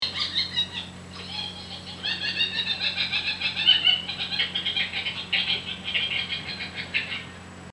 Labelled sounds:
Wattled Jacana (Jacana jacana)
- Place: Km 04 - Laurentino - Santa Catarina, Brazil
- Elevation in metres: 350
- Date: 2008-11-02 12:00